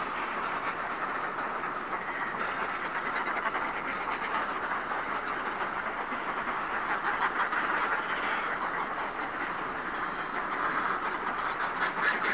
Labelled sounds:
Northern Fulmar (Fulmarus glacialis)
- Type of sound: song